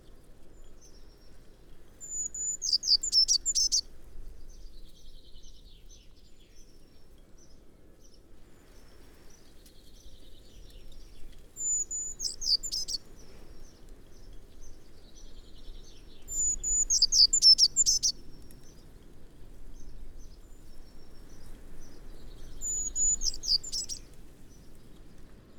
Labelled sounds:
Eurasian Blue Tit (Cyanistes caeruleus)